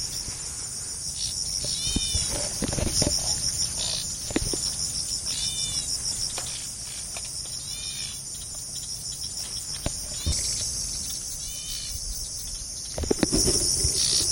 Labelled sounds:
Manchurian Reed Warbler (Acrocephalus tangorum)
- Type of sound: alarm call